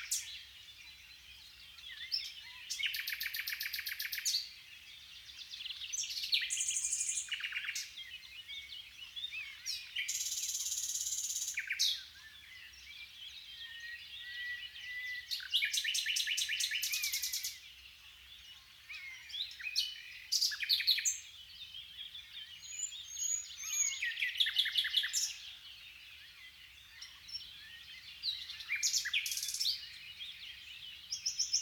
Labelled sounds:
Common Nightingale (Luscinia megarhynchos)
- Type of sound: song